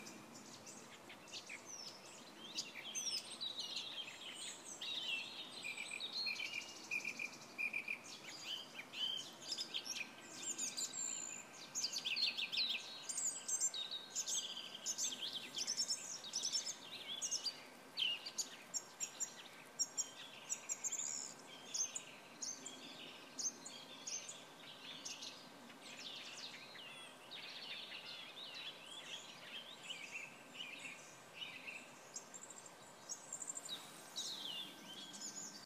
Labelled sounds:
Song Thrush (Turdus philomelos)
- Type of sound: song
- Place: Bechyně, Tábor District, South Bohemian Region, Czech Republic
- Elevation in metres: 400
- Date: 2015-04-06 20:30